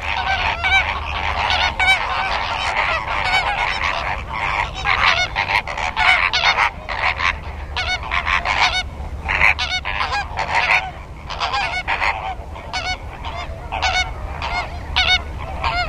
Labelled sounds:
Greater Flamingo (Phoenicopterus roseus)
- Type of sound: call